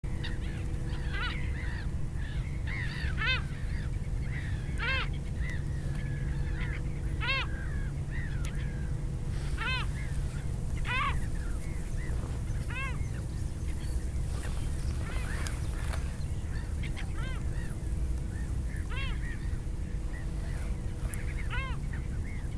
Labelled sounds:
Caspian Gull (Larus cachinnans)
- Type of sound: flight call
- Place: Novocheboksarsk, gorod Novocheboksarsk, Chuvash Republic, Russian Federation
- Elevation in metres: 60
- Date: 2016-04-24 08:30